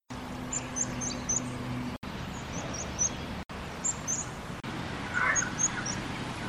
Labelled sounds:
Meadow Pipit (Anthus pratensis)
- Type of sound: flight call
- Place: Pléhédel, Côtes-d'Armor, Bretagne, France
- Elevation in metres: 90
- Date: 2020-11-03 15:00
- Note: Continuous diurnal recording